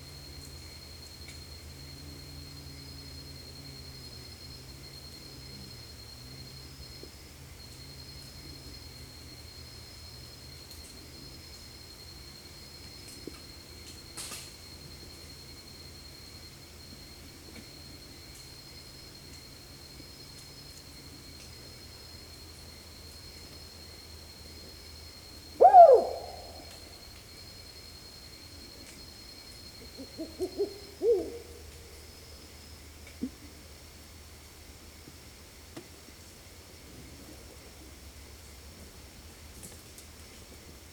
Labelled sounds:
Black-banded Owl (Strix huhula)